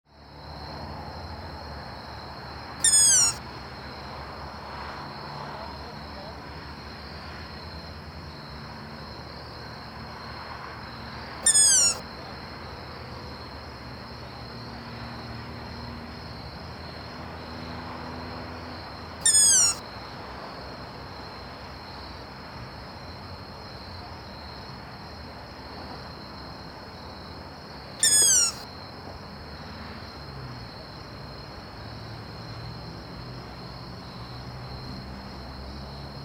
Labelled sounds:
Long-eared Owl (Asio otus)
- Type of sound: call
- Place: Bosanski Šamac, Bosnia Herzegovina
- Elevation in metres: 80
- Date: 2017-08-20 22:30
- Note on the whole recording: Mala ušara / utina